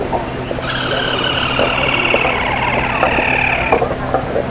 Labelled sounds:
Ruddy Crake (Laterallus ruber)
- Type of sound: song?
- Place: Quintana Roo, Coba Ruins, Mexico
- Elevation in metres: 20
- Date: 1990-10-18